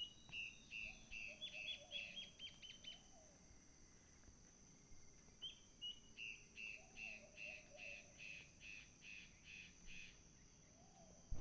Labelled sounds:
Yellow-browed Antbird (Hypocnemis hypoxantha)
- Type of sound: song